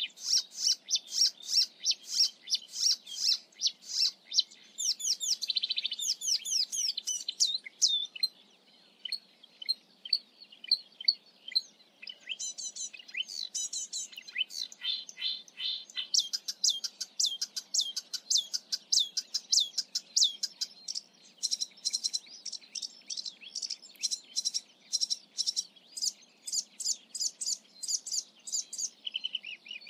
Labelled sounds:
Marsh Warbler (Acrocephalus palustris)
- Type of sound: song